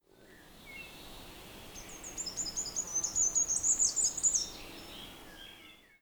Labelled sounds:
Goldcrest (Regulus regulus)
- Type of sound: song
- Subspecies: azoricus
- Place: Azores, Portugal
- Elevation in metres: 650
- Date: 2015-07-05 12:00